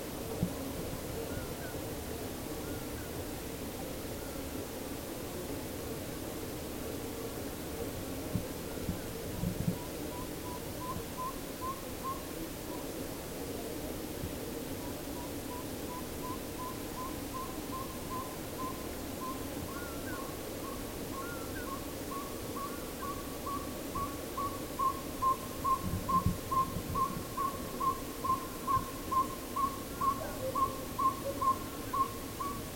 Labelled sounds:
Northern Saw-whet Owl (Aegolius acadicus)
- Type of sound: call